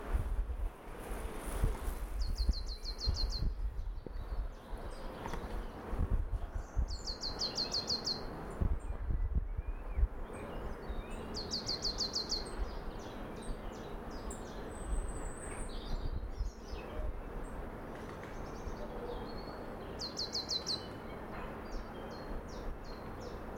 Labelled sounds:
Coal Tit (Periparus ater)
- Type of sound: song
- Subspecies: hibernicus
- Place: Cork, Cork City, County Cork, Ireland
- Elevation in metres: 0
- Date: 2017-04-06 16:30
- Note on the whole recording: Alternate song type not infrequently given at least locally in Cos. Cork and Wexford. Whether this is just a dialect or something unique to hibernicus needs to be examined